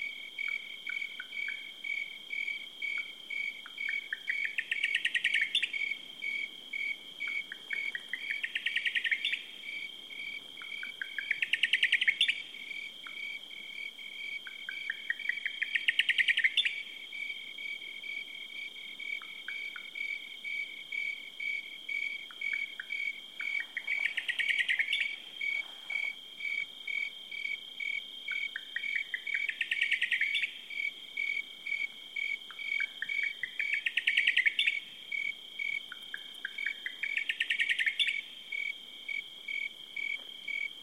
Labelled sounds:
Buff-collared Nightjar (Antrostomus ridgwayi)
- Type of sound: song